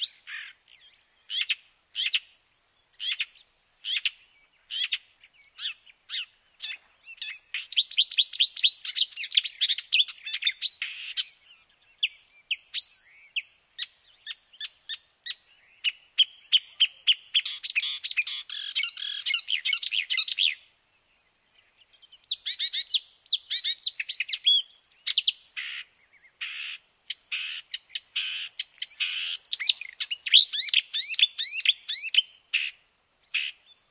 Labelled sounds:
Marsh Warbler (Acrocephalus palustris)